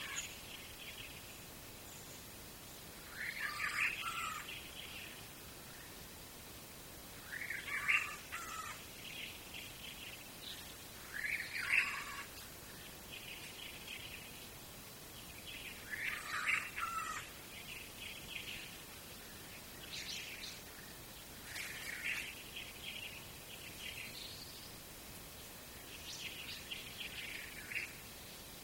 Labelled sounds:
Malayan Laughingthrush (Trochalopteron peninsulae)